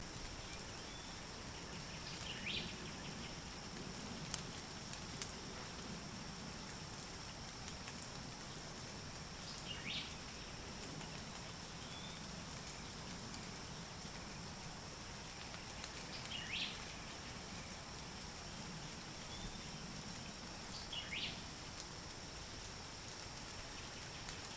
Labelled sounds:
White-eyed Vireo (Vireo griseus)
- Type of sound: song
- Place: Oyster Creek Park, Sugar Land, Fort Bend County, Texas, United States
- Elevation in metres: 20
- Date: 2015-04-12 9:15